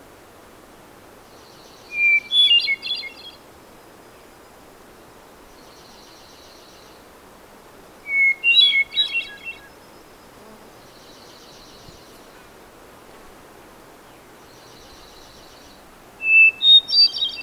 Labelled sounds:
Hermit Thrush (Catharus guttatus)
- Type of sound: song